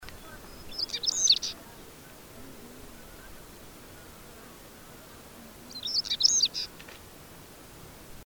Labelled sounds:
White-tailed Stonechat (Saxicola leucurus)
- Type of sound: song
- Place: Sawal Deh West, Nainital, Uttarakhand, India
- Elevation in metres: 320
- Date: 2013-05-29 17:00